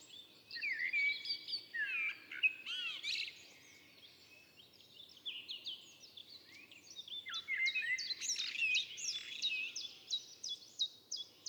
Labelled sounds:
Common Blackbird (Turdus merula)
- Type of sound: song